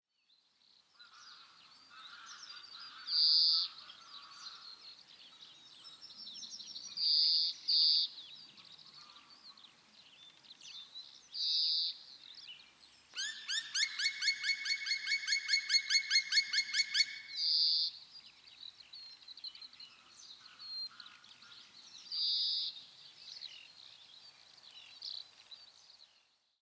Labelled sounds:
European Green Woodpecker (Picus viridis)
- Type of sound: call, song
- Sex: male
- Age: adult
- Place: Bro, Upplands-Bro Municipality, Stockholms län, Sweden
- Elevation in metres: 10
- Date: 2022-05-01 12:00